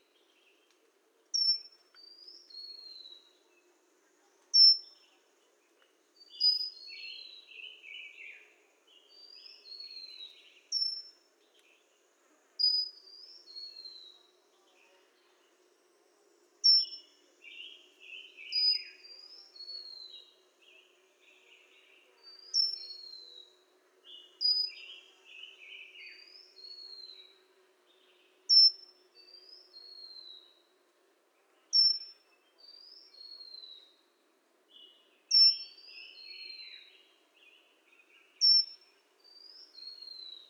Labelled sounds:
Pygmy Cupwing (Pnoepyga pusilla)
- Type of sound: song